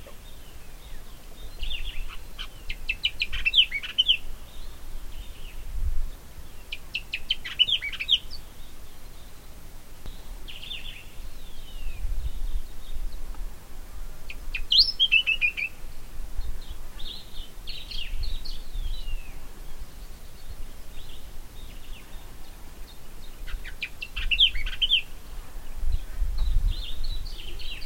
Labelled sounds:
Layard's Warbler (Curruca layardi)
- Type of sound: song